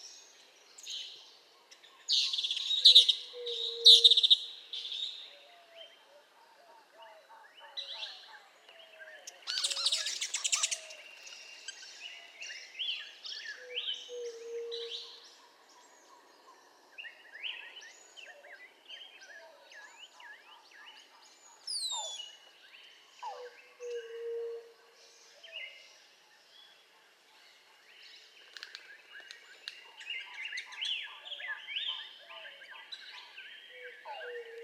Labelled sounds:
Thick-billed Kingbird (Tyrannus crassirostris)
- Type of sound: call